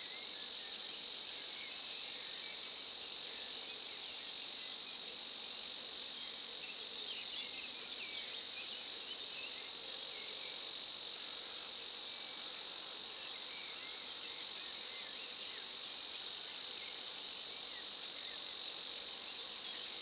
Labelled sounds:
Savi's Warbler (Locustella luscinioides)